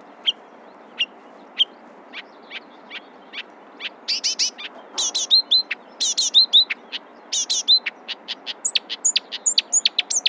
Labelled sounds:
Marsh Warbler (Acrocephalus palustris)
- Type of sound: song